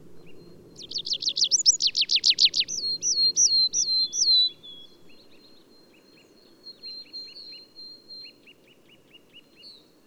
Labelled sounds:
Tree Pipit (Anthus trivialis)
- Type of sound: song